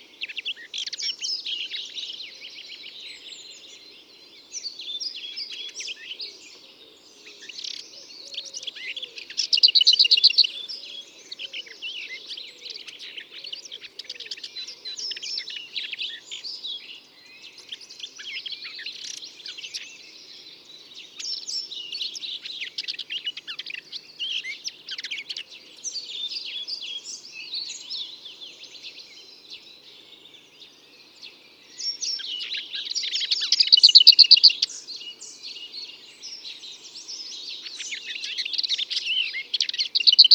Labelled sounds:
Lesser Whitethroat (Curruca curruca)
- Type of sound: song